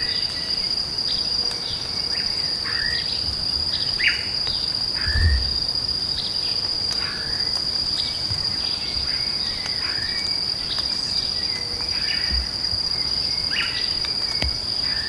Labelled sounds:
Blue Manakin (Chiroxiphia caudata)
- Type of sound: song